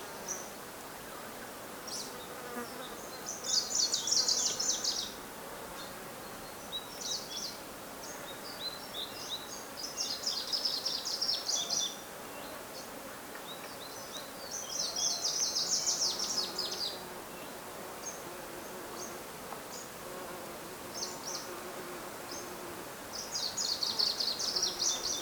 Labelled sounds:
Greenish Warbler (Phylloscopus trochiloides)